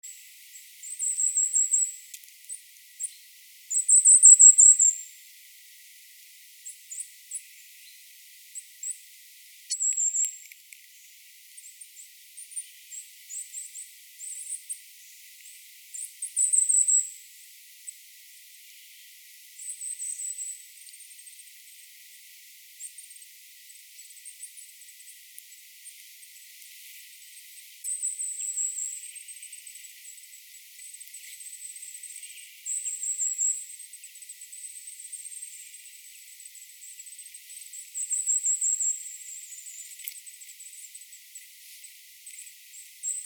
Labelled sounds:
Goldcrest (Regulus regulus)
- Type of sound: call
- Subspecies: regulus
- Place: Urzhumskoye lesnichestvo, Zvenigovsky District, Mari El Republic, Russian Federation
- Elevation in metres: 70
- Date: 2014-09-20 08:00